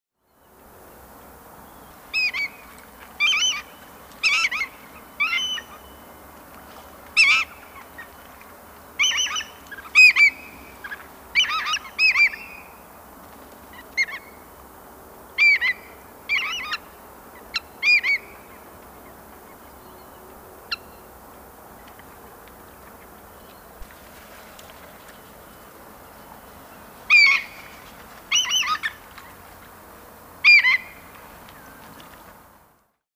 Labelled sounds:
Willet (Tringa semipalmata)
- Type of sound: flight call
- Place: South Padre Is, Birding and Nature Center, Cameron County, Texas, United States
- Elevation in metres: 0
- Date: 2017-12-13 13:46
- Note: three took flight